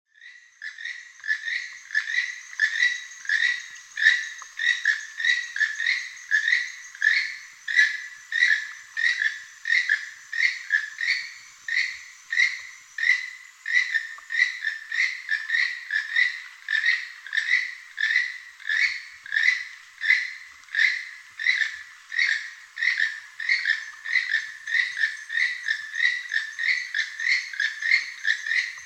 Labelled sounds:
Keel-billed Toucan (Ramphastos sulfuratus)
- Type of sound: song
- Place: Pipeline Road, Panama
- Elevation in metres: 70
- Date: 2013-08-09
- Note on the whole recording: Amplified recording. Two toucans vocalizing